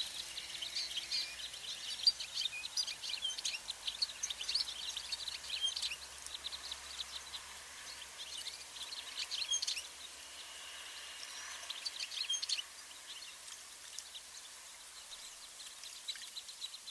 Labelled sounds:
European Goldfinch (Carduelis carduelis)